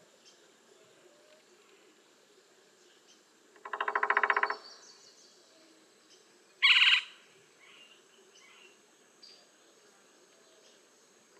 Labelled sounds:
Gila Woodpecker (Melanerpes uropygialis)